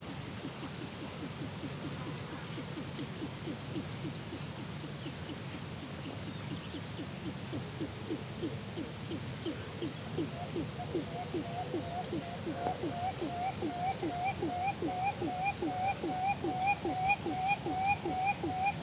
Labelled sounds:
Red-chested Flufftail (Sarothrura rufa)
- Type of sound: call
- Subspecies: rufa
- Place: Delmas, Nkangala, Mpumalanga, South Africa
- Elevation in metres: 1500
- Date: 2014-09-13 09:10